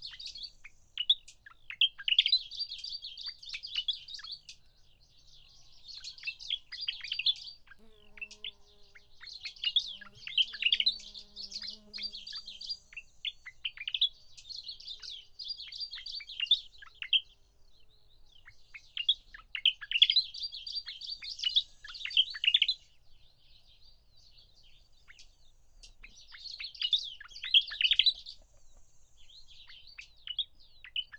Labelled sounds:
Gray's Grasshopper Warbler (Helopsaltes fasciolatus)
- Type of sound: song